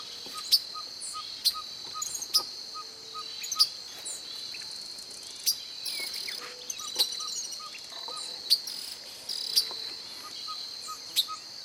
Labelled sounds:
Silver-beaked Tanager (Ramphocelus carbo)
- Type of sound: call
- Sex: male
- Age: adult
- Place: Caturaí-Goiás Rio dos peixes, Brazil
- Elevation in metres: 700
- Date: 2023-05-07 8:09
- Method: in the hand